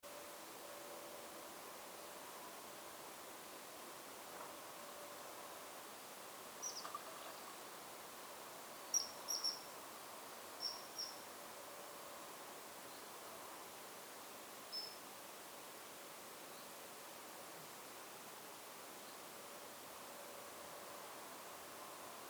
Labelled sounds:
Common Kingfisher (Alcedo atthis)
- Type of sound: flight call
- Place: Bobingen / Schwettinger -in Bayern, Germany
- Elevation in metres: 516
- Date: 2018-07-10 15:00